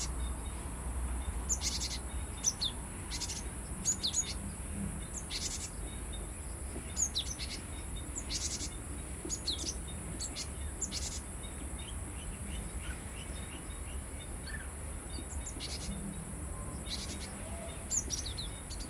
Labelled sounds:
Cinereous Tit (Parus cinereus)
- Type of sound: call